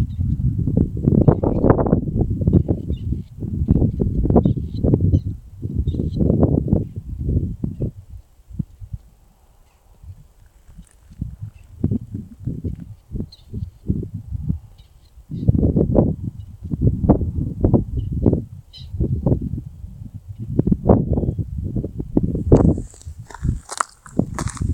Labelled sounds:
Grey Partridge (Perdix perdix)